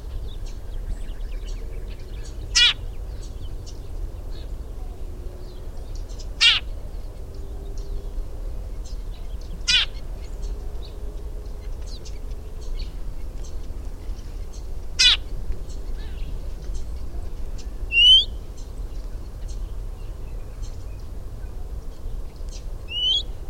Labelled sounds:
Black-vented Oriole (Icterus wagleri)
- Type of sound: song